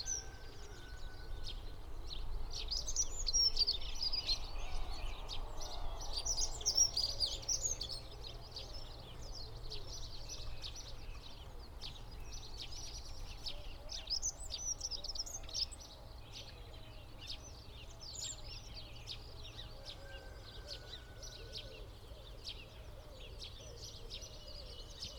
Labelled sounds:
Dunnock (Prunella modularis)
- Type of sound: song